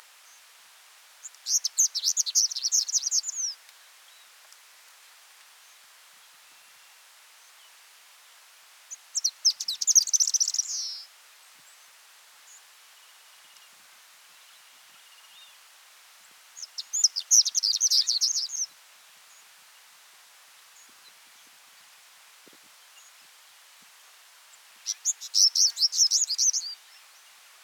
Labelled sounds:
Foxy Lark (Calendulauda alopex)
- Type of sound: song
- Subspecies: intercedens
- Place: Samburu National Reserve, Samburu County, Kenya
- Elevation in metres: 850
- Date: 2022-08-03 07:35
- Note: Bird on low bush in arid grassland with scattered trees and bushes, drought conditions. Recording amplified and high pass filters applied using Audacity